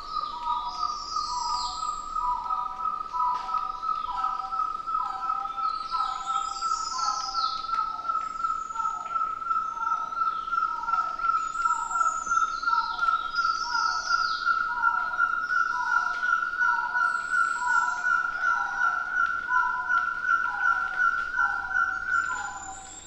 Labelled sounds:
Red-breasted Partridge (Arborophila hyperythra)
- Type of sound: song